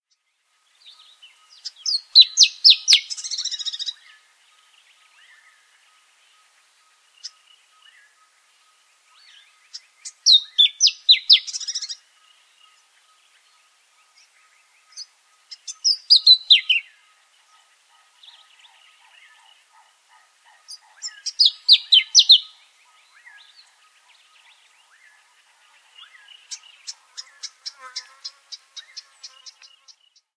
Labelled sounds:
Grey Sunbird (Cyanomitra veroxii)
- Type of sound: song
- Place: Near Langholm, Bathurst district, Eastern Cape, South Africa
- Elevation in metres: 170
- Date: 2022-02-22 07:37